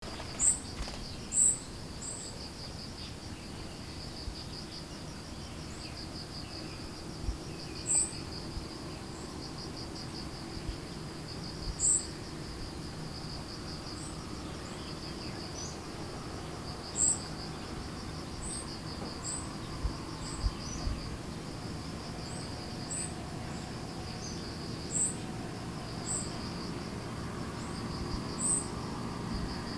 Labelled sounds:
Grey-backed Thrush (Turdus hortulorum)
- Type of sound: call
- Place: “ Near Cixi” Hangzhou Bay Wetlands Centre, China
- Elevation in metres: 5
- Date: 2010-10-12 08:18